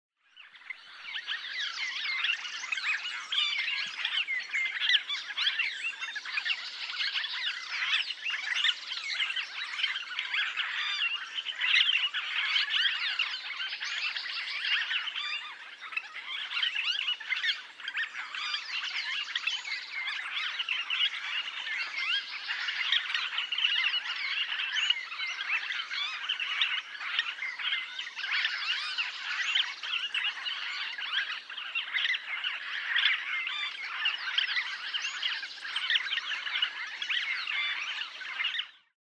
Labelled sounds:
Slender-billed Starling (Onychognathus tenuirostris)
- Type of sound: call
- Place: Harenna Forest, Ethiopia
- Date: 2015-12-12 10:00